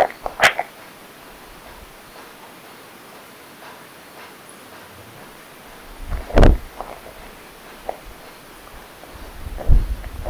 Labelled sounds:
Black-crowned Night Heron (Nycticorax nycticorax)
- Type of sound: flight call